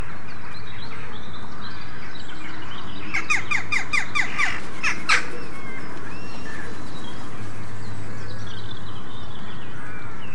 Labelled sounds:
Western Jackdaw (Coloeus monedula)
- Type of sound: call, flight call
- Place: Cuskinny Marsh, Cobh, Ireland
- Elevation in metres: 0
- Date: 2021-03-17 9:00